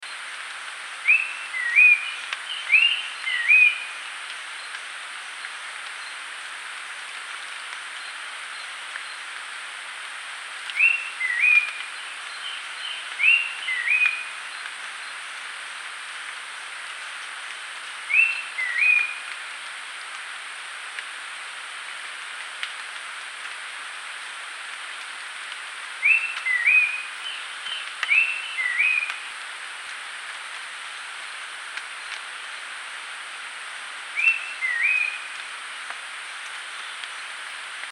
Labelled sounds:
Horsfield's Babbler (Malacocincla sepiaria)
- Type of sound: song
- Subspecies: sepiaria
- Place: Gunung Halimun-Salak National Park, West Java, Indonesia
- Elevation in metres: 1600
- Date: 2016-07-19 06:50